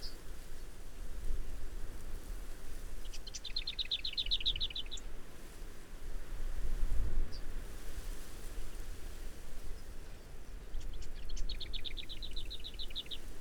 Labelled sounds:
Lesser Whitethroat (Curruca curruca)
- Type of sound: song